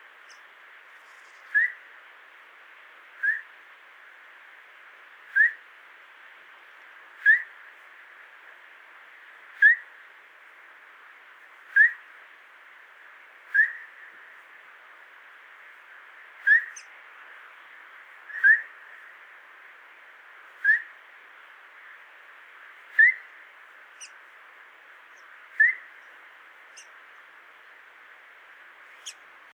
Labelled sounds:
Moustached Turca (Pteroptochos megapodius)
- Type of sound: call